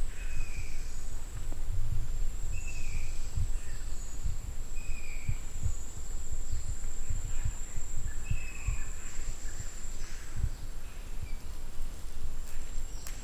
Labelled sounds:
'Maranhao-Piaui' Pygmy Tyrant (Myiornis sp)